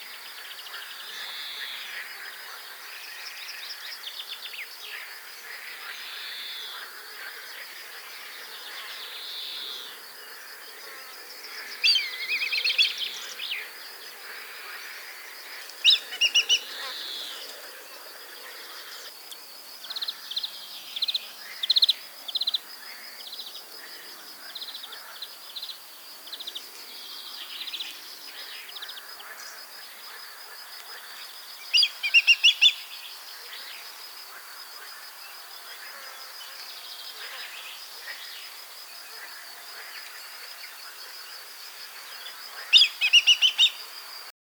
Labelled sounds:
Black Kite (Milvus migrans)